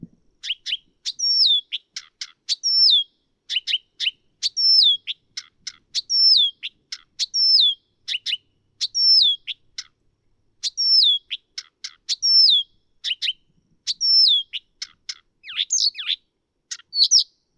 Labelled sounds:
Blyth's Reed Warbler (Acrocephalus dumetorum)
- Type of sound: song
- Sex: male
- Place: Hästhagen, Styrshult, Hjo Municipality, Västra Götalands län, Sweden
- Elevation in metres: 120
- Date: 2021-06-12 00:00